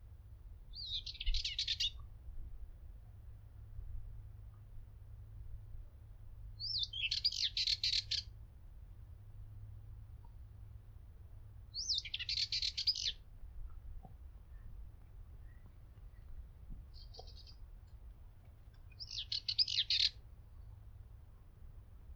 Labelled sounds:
Sardinian Warbler (Curruca melanocephala)
- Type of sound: song